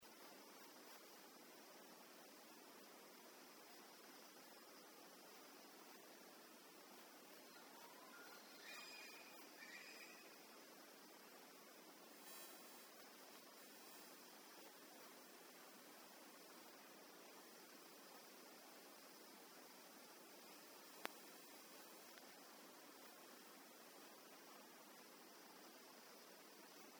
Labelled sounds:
Dusky Megapode (Megapodius freycinet)
- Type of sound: song
- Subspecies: quoyii
- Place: Bacan, northern lowlands northeast of Mt Sibela, North Maluku, Indonesia
- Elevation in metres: 250
- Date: 2014-09-16 05:47